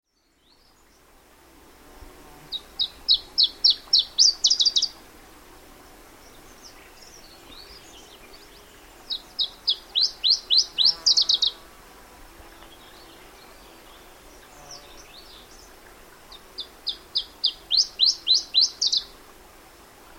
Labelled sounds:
Iberian Chiffchaff (Phylloscopus ibericus)
- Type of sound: song
- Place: Brañas de Xestoso, Silleda, Pontevedra, Galicia, Spain
- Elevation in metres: 700
- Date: 2021-05-02 10:30
- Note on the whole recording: Crystallizing the song. HPF 250